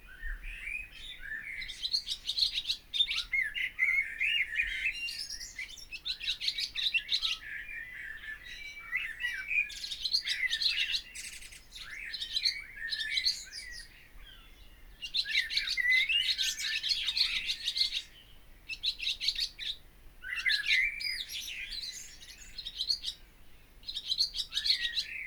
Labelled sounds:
Barn Swallow (Hirundo rustica)
- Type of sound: song